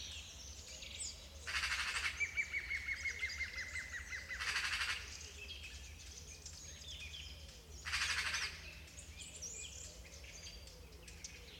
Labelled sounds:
Eurasian Magpie (Pica pica)
- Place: Saint-Savinien, Charente-Maritime, Nouvelle-Aquitaine, France
- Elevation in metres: 10
- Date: 2021-01-17